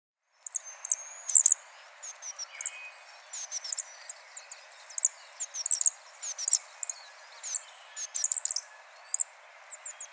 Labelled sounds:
Superb Fairywren (Malurus cyaneus)
- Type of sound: call
- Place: Mountain Valley Private Nature Reserve, Loongana, Tasmania, Australia
- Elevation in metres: 360
- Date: 2020-11-24 09:00